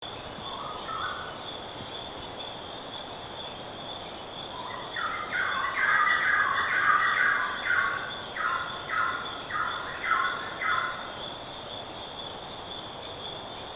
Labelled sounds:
Chestnut Wood Quail (Odontophorus hyperythrus)
- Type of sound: song
- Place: Otun Quimbaya Reserve, Colombia
- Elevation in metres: 1900
- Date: 2010-01-29 07:00